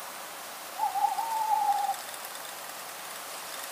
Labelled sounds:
Tawny Owl (Strix aluco)
- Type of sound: song
- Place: Nœux-les-Mines, Pas-de-Calais, Hauts-de-France, France
- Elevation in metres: 30
- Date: 2020-11-20 21:29